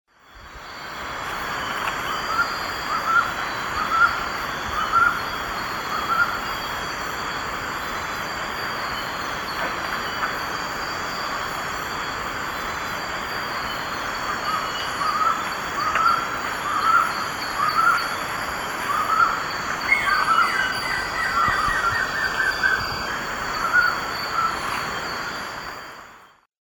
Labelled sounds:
Collared Puffbird (Bucco capensis)
- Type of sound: song
- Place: Orellana: 'Yuturi Lodge', s-bank Río Napo, Ecuador
- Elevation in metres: 220